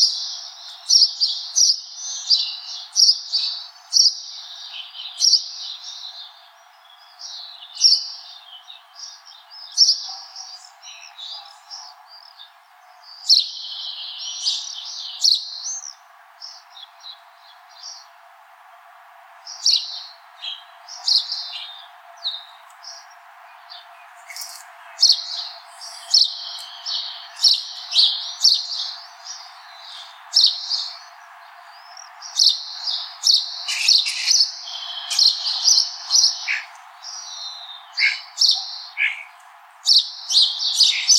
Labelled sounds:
House Sparrow (Passer domesticus)
- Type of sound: call